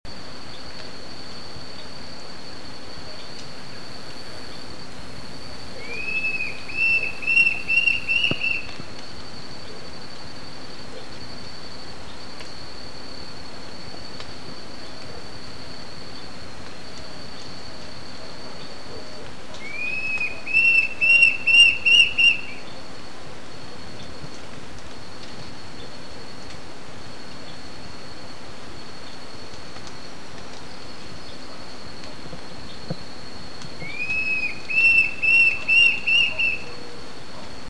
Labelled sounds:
Tufted Antshrike (Mackenziaena severa)
- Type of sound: song
- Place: Parque Estadual Mata dos Godoy, Londrina, Parana, Brazil
- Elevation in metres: 650
- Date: 2008-03-22